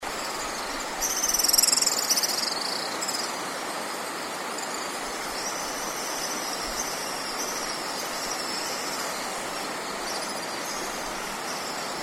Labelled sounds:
House Swift (Apus nipalensis)
- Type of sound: flight call
- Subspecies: kuntzi
- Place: Ruisui Township, Hualien County, Taiwan
- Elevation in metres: 80
- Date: 2012-05-30 15:13
- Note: flight calls of a flock of 10-20 birds circling around a bridge